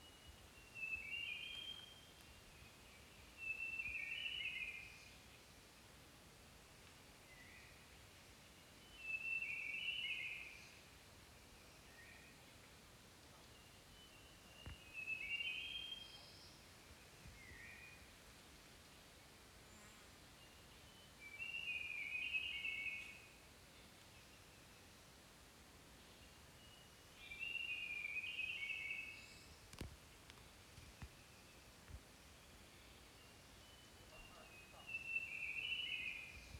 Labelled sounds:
Pale Blue Flycatcher (Cyornis unicolor)
- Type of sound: song
- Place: Ming Feng boardwalk trail at Jianfengling, Hainan Sheng, China
- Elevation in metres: 950
- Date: 2023-03-13 10:00